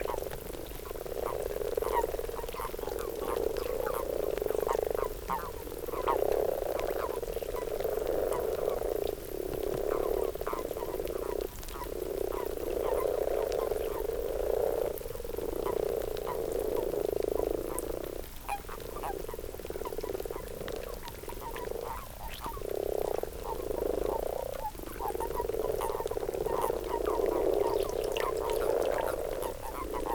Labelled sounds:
Common Frog (Rana temporaria)
- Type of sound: advertisement call